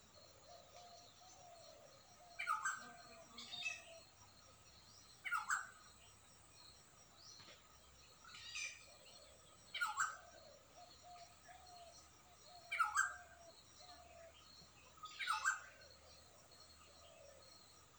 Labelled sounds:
Black-hooded Oriole (Oriolus xanthornus)
- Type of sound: call
- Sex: male
- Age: adult
- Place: Sahyadri Conservation & Research Organization, Shirgaon, India
- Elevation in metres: 60
- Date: 2022-09-23 03:00
- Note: An individual roaming within lower canopy and calling